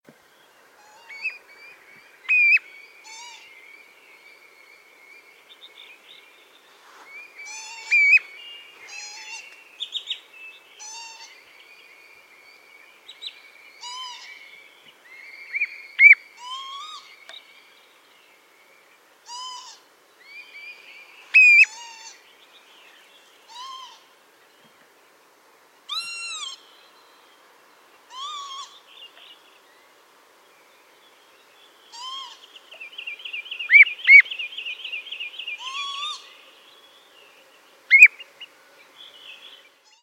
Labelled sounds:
Common Ringed Plover (Charadrius hiaticula)
- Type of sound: alarm call, call
- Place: Kvelia, Lierne, Trøndelag, Norway
- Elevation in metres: 320
- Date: 2020-06-21 23:30